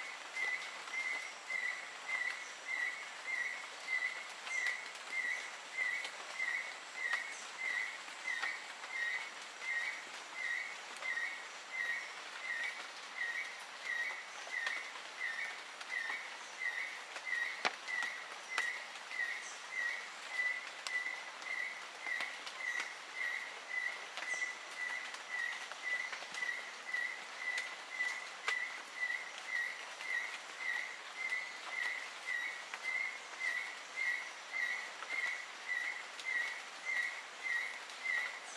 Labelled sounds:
Black-crowned Antpitta (Pittasoma michleri)
- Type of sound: song